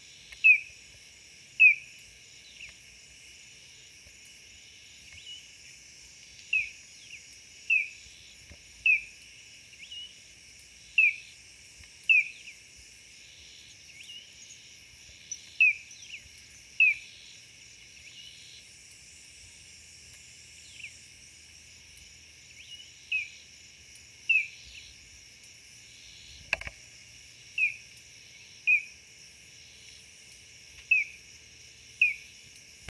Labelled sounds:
Collared Crescentchest (Melanopareia torquata)
- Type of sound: song